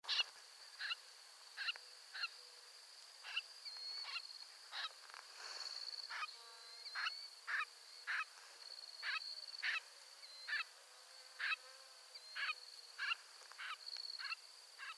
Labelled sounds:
Wilson's Snipe (Gallinago delicata)
- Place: Whitewater Draw WA, near McNeal, Cochise Co, Arizona, United States
- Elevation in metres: 1200
- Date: 2020-03-31 17:45
- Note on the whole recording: two birds jumping up, then one circling and calling over a hundred meters up in level flight; this is a migrating or wintering bird, and it is very odd to me to have this type of vocal display (is this like subsong, practicing for the breeding grounds?)